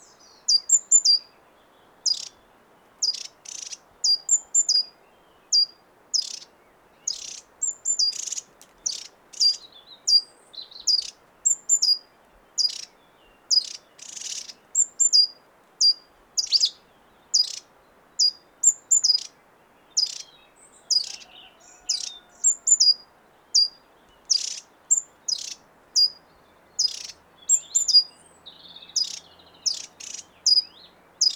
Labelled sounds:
Coal Tit (Periparus ater)
- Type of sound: alarm call